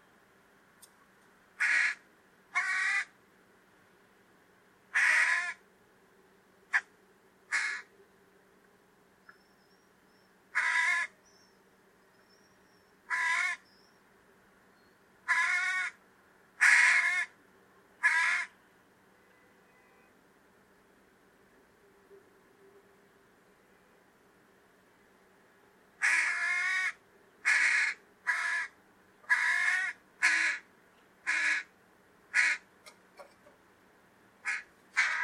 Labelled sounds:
Hooded Crow (Corvus cornix)